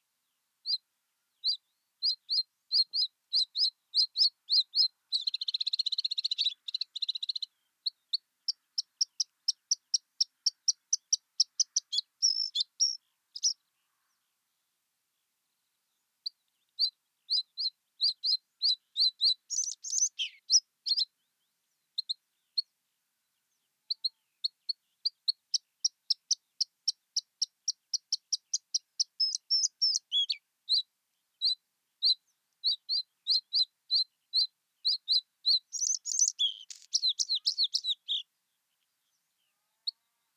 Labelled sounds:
Bluethroat (Luscinia svecica)
- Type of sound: song